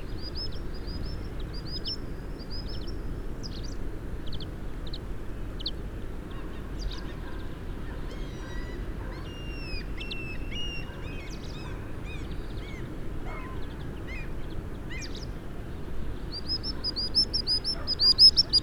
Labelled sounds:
Common Sandpiper (Actitis hypoleucos)
- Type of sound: song